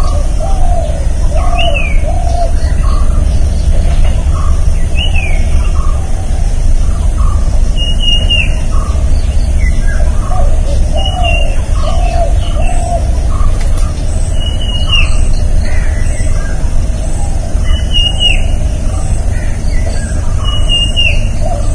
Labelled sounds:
Common Iora (Aegithina tiphia)
- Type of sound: call